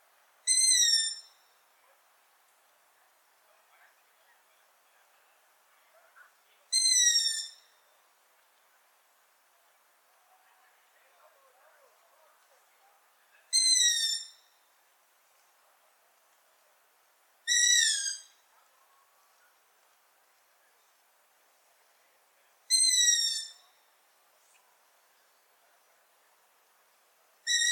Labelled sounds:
Long-eared Owl (Asio otus)
- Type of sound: begging call